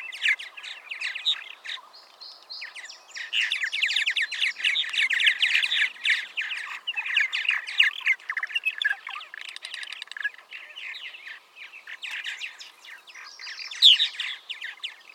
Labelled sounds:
Purple Martin (Progne subis)